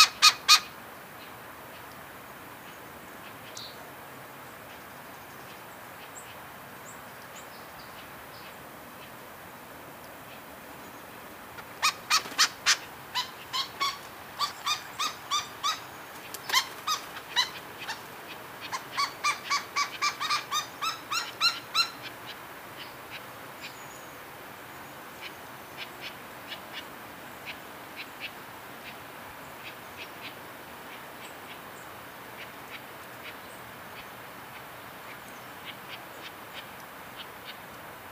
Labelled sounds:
Gila Woodpecker (Melanerpes uropygialis)
- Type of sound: call